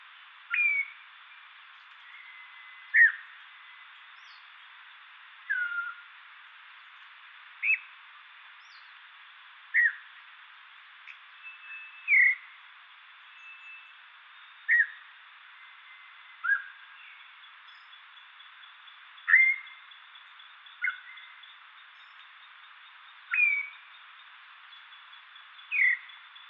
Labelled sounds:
La Selle Thrush (Turdus swalesi)
- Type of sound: song
- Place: Zapoten, Dominican Republic
- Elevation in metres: 1600
- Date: 2016-03-16 16:30